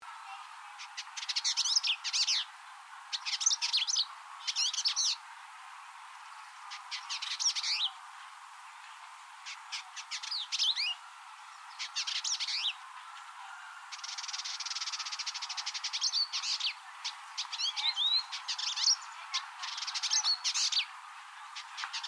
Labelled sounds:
Village Indigobird (Vidua chalybeata)
- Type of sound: imitation, song, song & mimicry
- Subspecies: centralis
- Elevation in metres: 1634
- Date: 2009-05-15 12:00